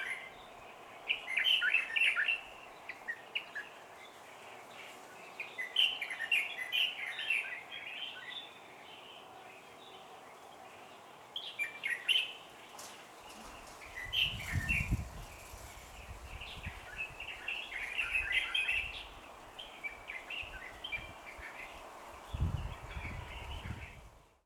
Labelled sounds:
Light-vented Bulbul (Pycnonotus sinensis)
- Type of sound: song